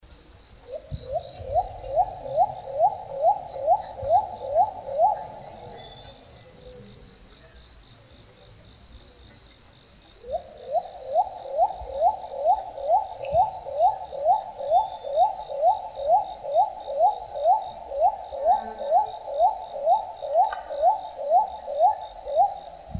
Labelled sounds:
Little Cuckoo-Dove (Macropygia ruficeps)
- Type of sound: song
- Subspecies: sumatrana
- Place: Tapan Road, West Sumatra, Sumatra, Indonesia
- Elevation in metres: 1050
- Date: 2008-07-06 07:00